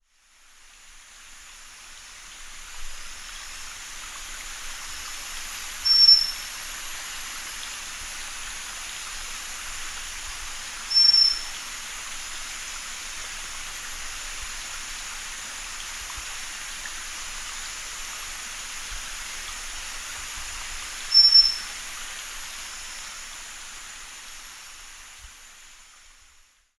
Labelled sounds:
White-crowned Forktail (Enicurus leschenaulti)
- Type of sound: song
- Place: Danum Valley, Sabah, Borneo, Malaysia
- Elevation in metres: 300